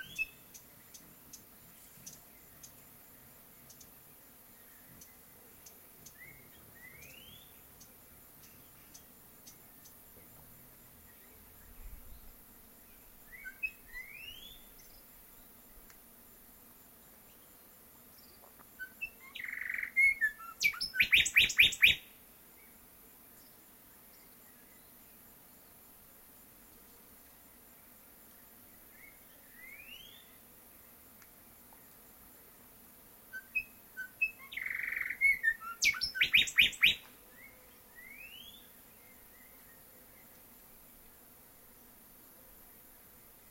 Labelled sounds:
Sinaloa Wren (Thryophilus sinaloa)
- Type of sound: song